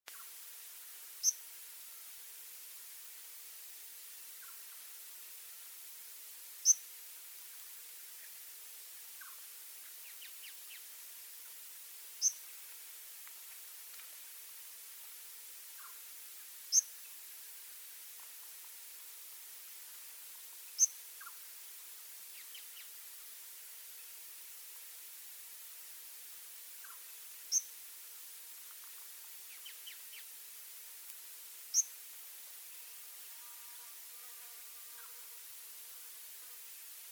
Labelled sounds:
Crowned Slaty Flycatcher (Griseotyrannus aurantioatrocristatus)
- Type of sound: call
- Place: Estancia Perforacion, Santa Cruz dept., Bolivia
- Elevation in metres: 480
- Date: 2001-09-26 13:00
- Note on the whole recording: Natural call from a bird about 1m up on barbed wire fence along road through medium-height, dense chaco vegetation